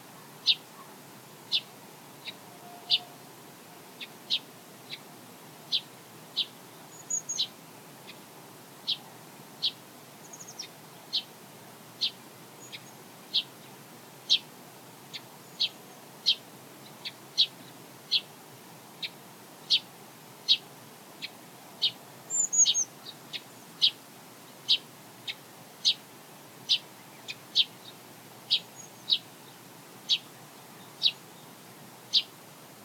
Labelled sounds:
Eurasian Tree Sparrow (Passer montanus)